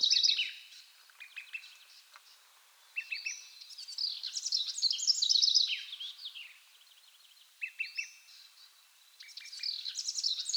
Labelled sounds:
Olive-sided Flycatcher (Contopus cooperi)